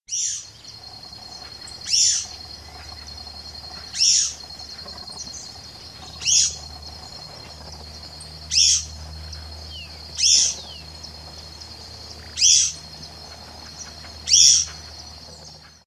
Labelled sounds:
Large-tailed Antshrike (Mackenziaena leachii)
- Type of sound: call
- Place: Alrededores Paso Centurión, Cerro Largo, Uruguay
- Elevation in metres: 70
- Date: 2021-03-13 07:30